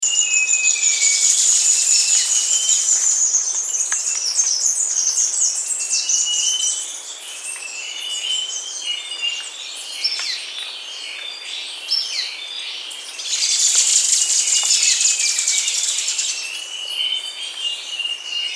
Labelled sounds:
Western Hemispingus (Sphenopsis ochracea)
- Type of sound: song
- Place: Tandayapa Bird Lodge, Tandayapa Valley, Pichincha, Ecuador
- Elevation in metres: 1930
- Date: 2000-12-09 07:00
- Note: Chattering from a pair